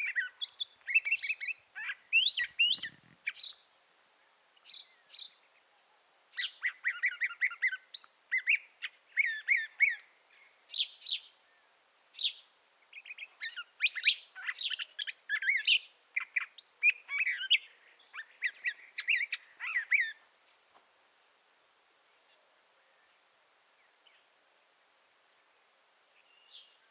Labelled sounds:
Curve-billed Thrasher (Toxostoma curvirostre)
- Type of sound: song